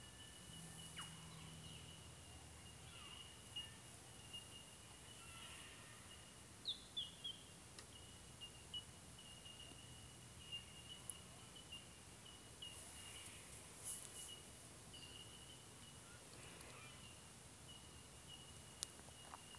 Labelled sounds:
Bell Miner (Manorina melanophrys)
- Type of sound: call